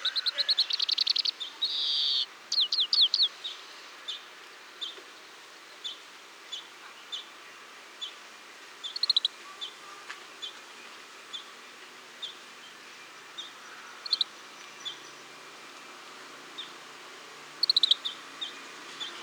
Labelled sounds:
Grey-capped Greenfinch (Chloris sinica)
- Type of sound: song